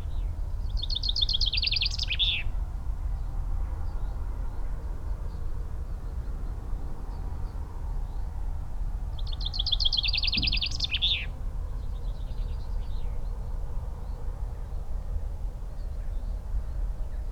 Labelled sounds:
Common Chaffinch (Fringilla coelebs)